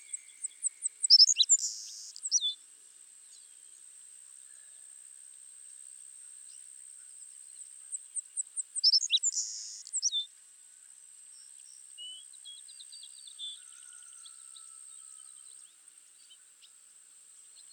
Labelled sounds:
Savannah Sparrow (Passerculus sandwichensis)
- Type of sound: song
- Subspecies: brunnescens
- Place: Toluca de Lerdo, Toluca, Estado de México, Mexico
- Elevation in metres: 2700
- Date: 2021-07-14 11:30